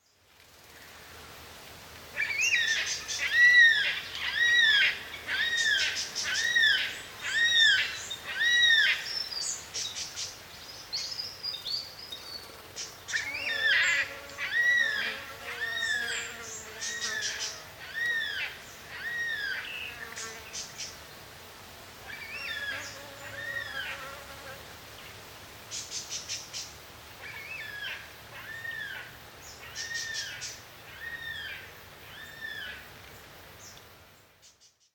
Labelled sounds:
Yellow-tailed Black Cockatoo (Zanda funerea)
- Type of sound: flight call
- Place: Barren Grounds, New South Wales, Australia
- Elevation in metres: 600
- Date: 2013-11-24 10:30